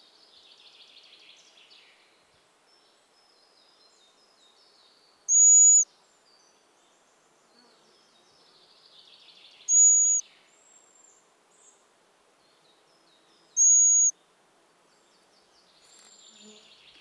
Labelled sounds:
Eurasian Pygmy Owl (Glaucidium passerinum)
- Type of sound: call